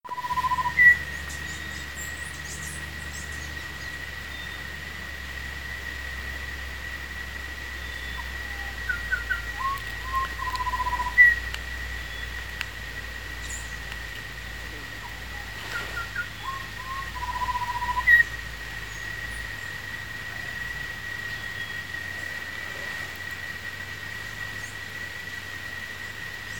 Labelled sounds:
Rufous-and-white Wren (Thryophilus rufalbus)
- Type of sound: song
- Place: Minca, Magdalena, Colombia
- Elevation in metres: 550
- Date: 2018-02-14 08:50